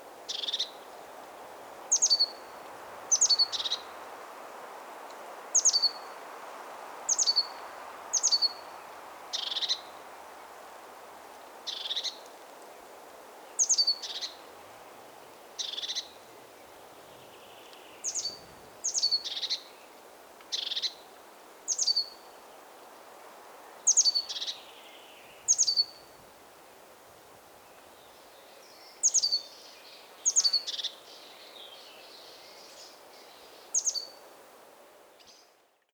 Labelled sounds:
African Blue Tit (Cyanistes teneriffae)
- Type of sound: alarm call